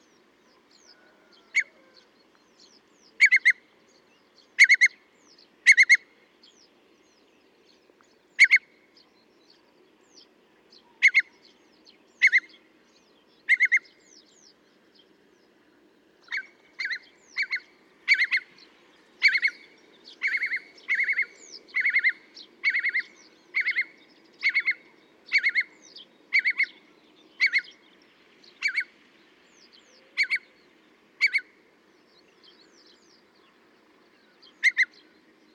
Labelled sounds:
Eurasian Curlew (Numenius arquata)
- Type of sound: call, flight call
- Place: Wageningen, Wageningen, Gelderland, Netherlands
- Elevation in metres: 10
- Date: 2017-06-10 06:30
- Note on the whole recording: At 15 s the bird takes off